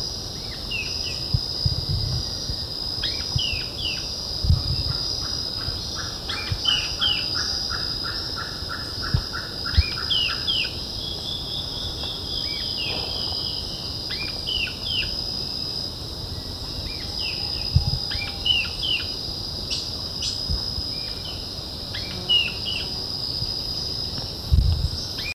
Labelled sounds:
Peruvian Warbling Antbird (Hypocnemis peruviana)
- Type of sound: call